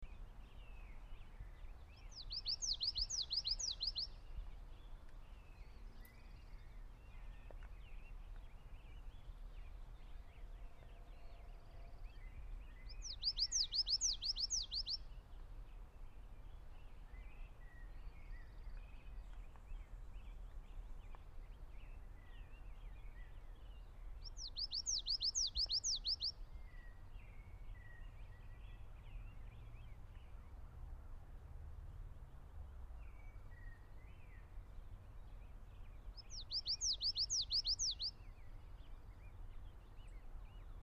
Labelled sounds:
Hooded Yellowthroat (Geothlypis nelsoni)
- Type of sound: song
- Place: Botanical Garden UNAM, Mexico
- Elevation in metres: 2300
- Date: 2006-05-17 7:30